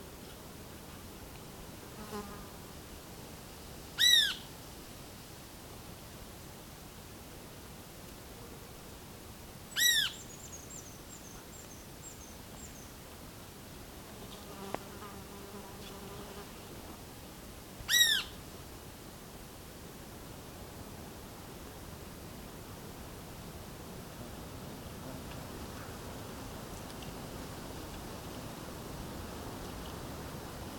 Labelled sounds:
Ocellated Tapaculo (Acropternis orthonyx)
- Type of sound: call